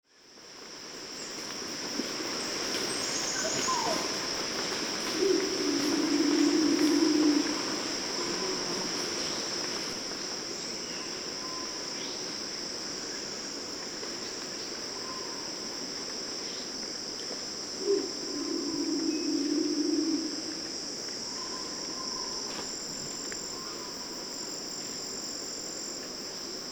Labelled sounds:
Cinnamon-bellied Imperial Pigeon (Ducula basilica)
- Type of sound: song
- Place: Lolobata National Park, Binagara Halmahera, Indonesia
- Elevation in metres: 190
- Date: 2015-01-03 08:51